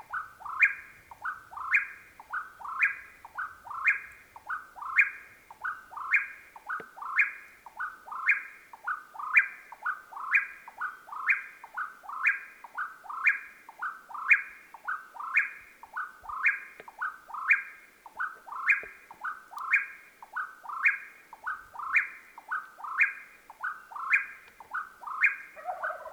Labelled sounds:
Mexican Whip-poor-will (Antrostomus arizonae)
- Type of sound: call